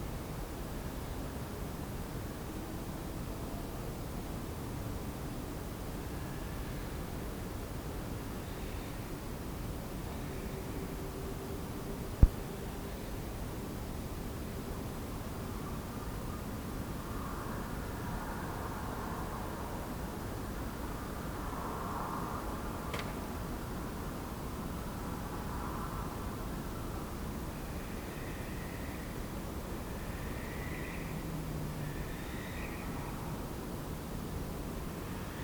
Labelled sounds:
Western Barn Owl (Tyto alba)